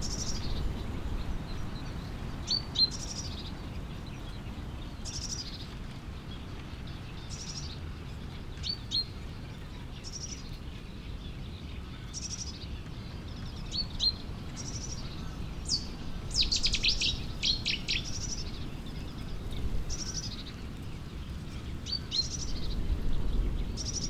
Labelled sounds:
Cetti's Warbler (Cettia cetti)
- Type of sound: song